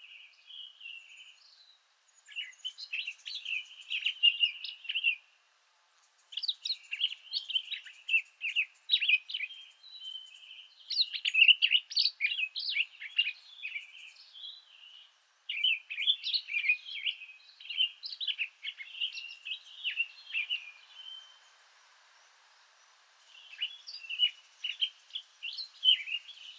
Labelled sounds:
Townsend's Solitaire (Myadestes townsendi)